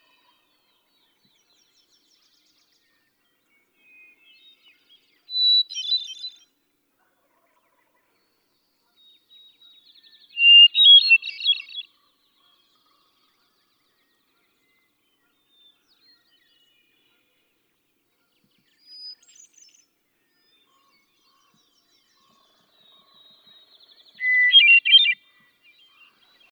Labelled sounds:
Hermit Thrush (Catharus guttatus)
- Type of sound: song